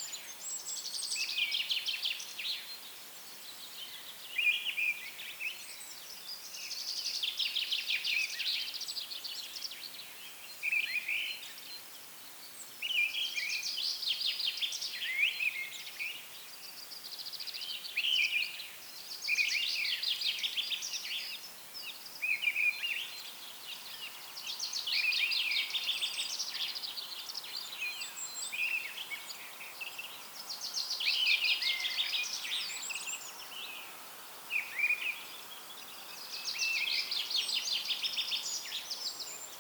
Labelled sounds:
Mistle Thrush (Turdus viscivorus)
- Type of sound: song